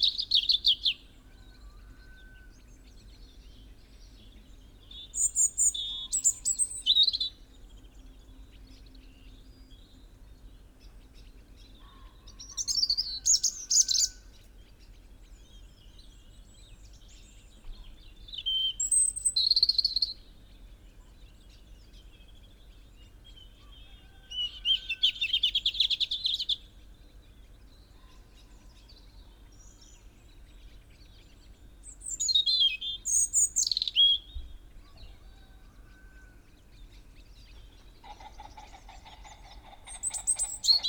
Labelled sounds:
European Robin (Erithacus rubecula)
- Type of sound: song